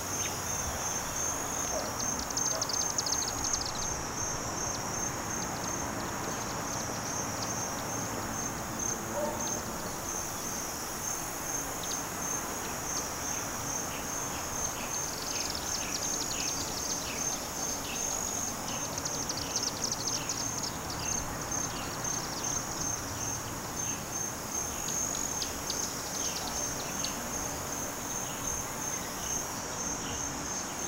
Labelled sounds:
Chimney Swift (Chaetura pelagica)
- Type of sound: call